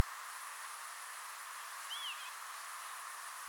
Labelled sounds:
Northern Lapwing (Vanellus vanellus)
- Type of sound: flight call
- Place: Maarn, Utrechtse Heuvelrug, Utrecht, Netherlands
- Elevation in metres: 10
- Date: 2018-07-05 23:30
- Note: recorder runs all night to record calls of passing migrants